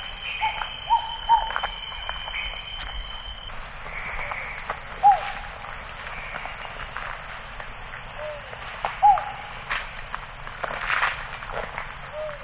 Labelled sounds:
Luzon Hawk-Owl (Ninox philippensis)